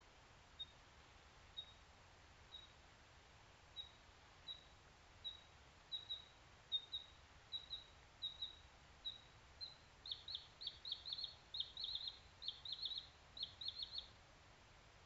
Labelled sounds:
Bluethroat (Luscinia svecica)
- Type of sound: song
- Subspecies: volgae
- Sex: male
- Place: Poretskiy rayon, Chuvashia, Russian Federation
- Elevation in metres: 80
- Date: 2013-04-20 21:30